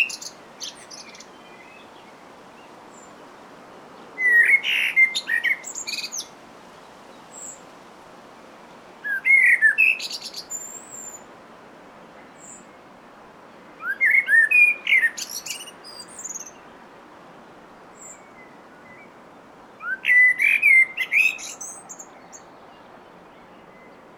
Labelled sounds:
Common Blackbird (Turdus merula)
- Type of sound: song